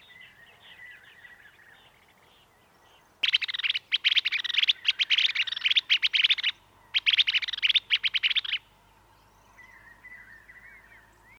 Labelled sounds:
Greater Wagtail-Tyrant (Stigmatura budytoides)
- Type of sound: song in duet